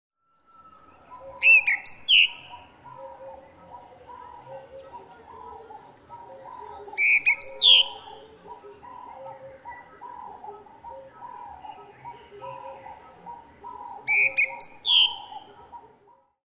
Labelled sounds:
Groundscraper Thrush (Turdus litsitsirupa)
- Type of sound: song
- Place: Mkushi farm region, Central province, Zambia
- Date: 2019-09-29 07:00